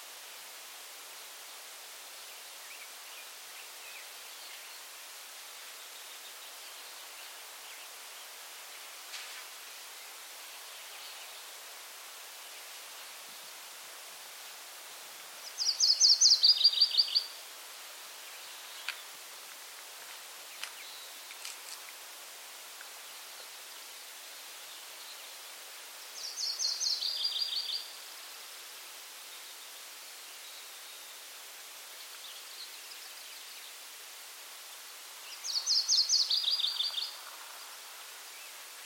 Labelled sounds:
Virginia's Warbler (Leiothlypis virginiae)
- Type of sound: song